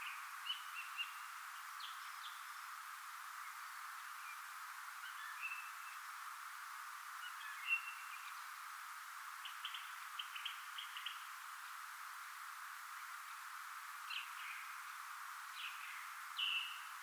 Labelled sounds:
Song Thrush (Turdus philomelos)
- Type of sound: song